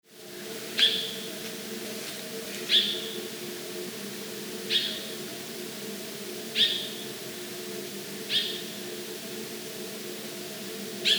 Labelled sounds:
Austral Thrush (Turdus falcklandii)
- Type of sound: alarm call, call
- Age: adult
- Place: PD1244-Avenida Quilín / Esq. Mar Tirreno (near Penalolen), Santiago, Región Metropolitana, Chile
- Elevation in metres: 600
- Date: 2020-09-05 02:30